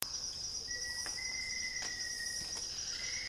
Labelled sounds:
Black-faced Antthrush (Formicarius analis)
- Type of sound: song
- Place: Explorer's Inn, Tambopata, Peru
- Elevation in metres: 100
- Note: Former mystery 1378